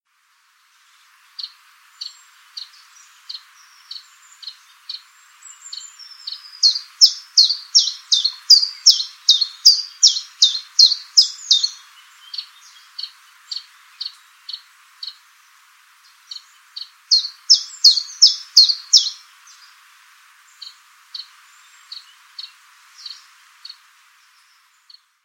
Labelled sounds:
Common Chiffchaff (Phylloscopus collybita)
- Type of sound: song
- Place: Gemeinde Bregenz (near Bregenz), Bregenz, Vorarlberg, Austria
- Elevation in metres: 400
- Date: 2015-05-14 07:30